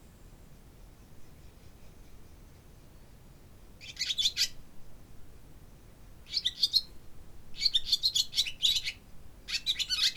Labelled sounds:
Barn Swallow (Hirundo rustica)
- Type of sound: call